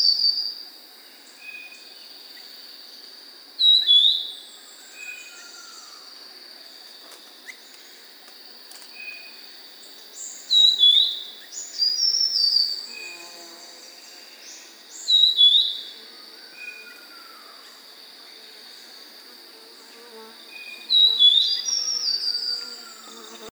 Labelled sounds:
Bornean Black-capped Babbler (Pellorneum capistratoides)
- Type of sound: song